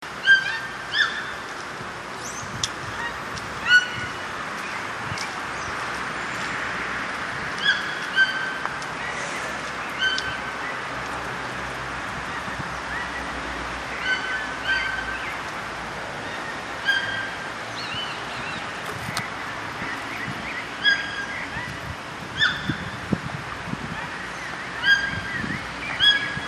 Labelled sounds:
White-throated Toucan (Ramphastos tucanus)
- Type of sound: song
- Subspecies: tucanus
- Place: Macapa, AP, Brazil
- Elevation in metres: 14
- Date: 2011-11-09 10:21
- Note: Inside CEAP university campus